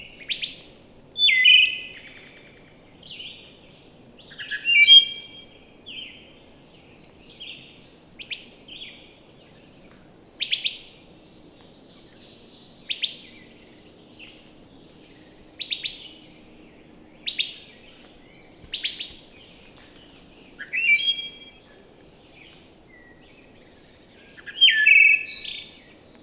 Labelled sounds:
Wood Thrush (Hylocichla mustelina)
- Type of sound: call, song
- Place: High Point State Park, Montague, Sussex County, New Jersey, United States
- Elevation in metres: 250
- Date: 2010-05-13